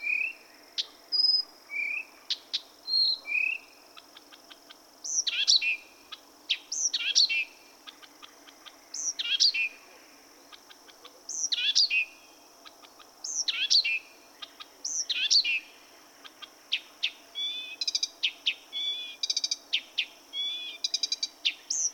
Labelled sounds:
Blyth's Reed Warbler (Acrocephalus dumetorum)